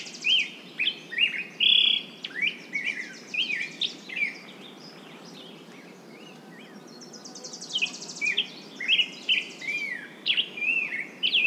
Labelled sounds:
Black-headed Grosbeak (Pheucticus melanocephalus)
- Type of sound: song